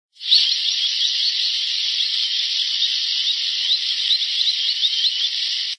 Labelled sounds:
Spotted Sandpiper (Actitis macularius)
- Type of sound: song
- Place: High Park, Toronto, Toronto Division, Ontario, Canada
- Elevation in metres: 100
- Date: 2006-08-17